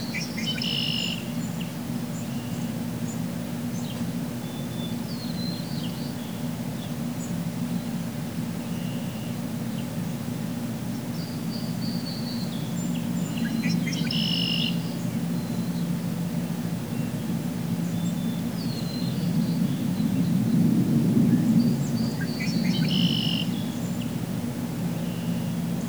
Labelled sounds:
Red-winged Blackbird (Agelaius phoeniceus)